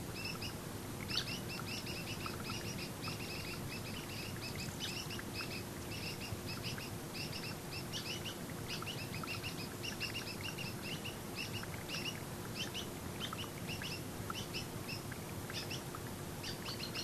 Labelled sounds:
Creamy-crested Spinetail (Cranioleuca albicapilla)